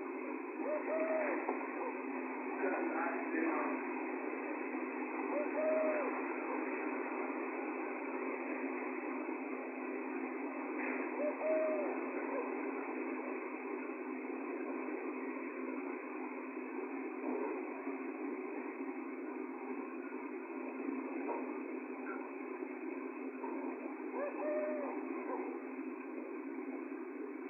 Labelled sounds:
Eurasian Collared Dove (Streptopelia decaocto)